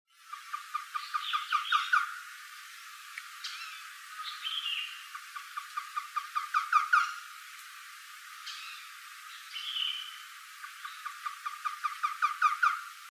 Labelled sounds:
Orange-breasted Trogon (Harpactes oreskios)
- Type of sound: song
- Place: Tambon Nam Nao, Amphoe Nam Nao, Chang Wat Phetchabun, Thailand
- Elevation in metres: 850
- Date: 2017-01-11 09:30